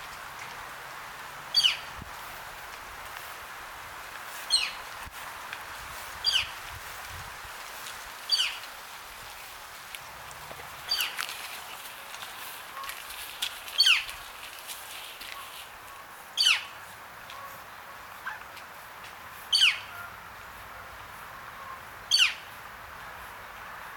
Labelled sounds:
Northern Flicker (Colaptes auratus)
- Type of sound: call